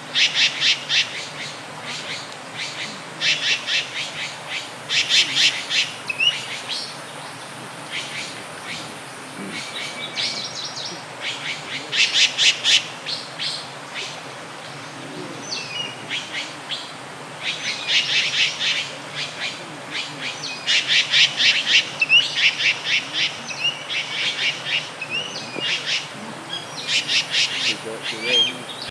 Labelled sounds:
Red-billed Blue Magpie (Urocissa erythroryncha)